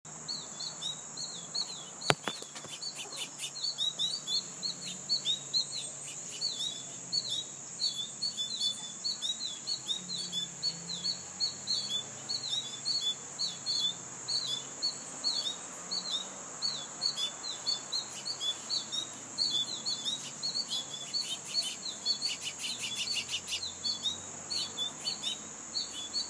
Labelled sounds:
American Goldfinch (Spinus tristis)
- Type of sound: begging call
- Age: juvenile
- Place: Yorktown (near Yorktown Heights), Westchester County, New York, United States
- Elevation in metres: 130
- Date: 2014-08-20 18:00
- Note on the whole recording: Four recently fledged juvenile American goldfinches begging male parent for food